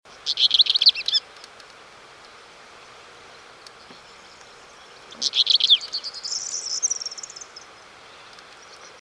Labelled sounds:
Eastern Black-eared Wheatear (Oenanthe melanoleuca)
- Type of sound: song
- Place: Badavut, Ayvalık, Turkey
- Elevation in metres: 20
- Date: 2012-04-07 11:30